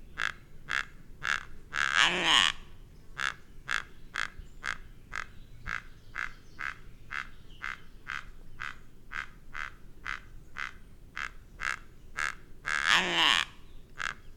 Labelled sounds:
Horned Guan (Oreophasis derbianus)